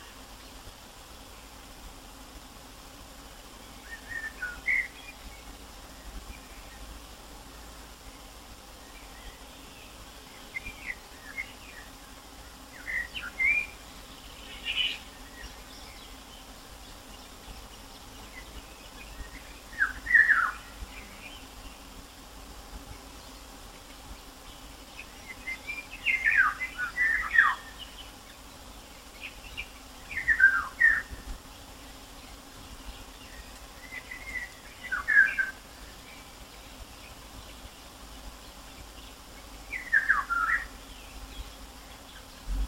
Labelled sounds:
Eurasian Golden Oriole (Oriolus oriolus)
- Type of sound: song